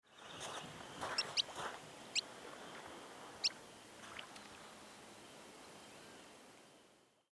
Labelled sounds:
Sanderling (Calidris alba)
- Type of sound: Call
- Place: French Guiana Awala-Yalimapo, pointe Isere, French Guiana
- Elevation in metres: 1
- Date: 2008-10-19